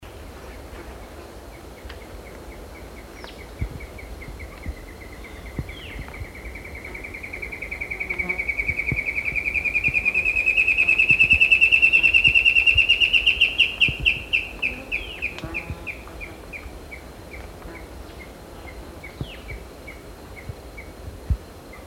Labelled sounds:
Tyrannine Woodcreeper (Dendrocincla tyrannina)
- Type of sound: song
- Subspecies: tyrannina
- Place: Zamora-Chinchipe: near Panguri, Ecuador
- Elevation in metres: 1700
- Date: 2006-09-25 06:40